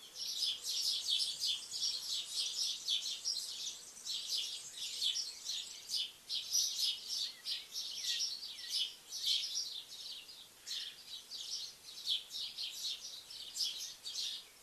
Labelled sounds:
House Sparrow (Passer domesticus)